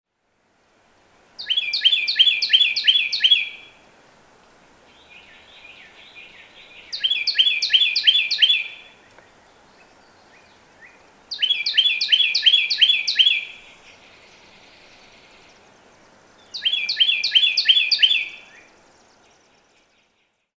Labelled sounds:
Carolina Wren (Thryothorus ludovicianus)
- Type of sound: canto
- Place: Hanna Park Campground, United States
- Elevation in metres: 5
- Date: 2019-04-18 08:55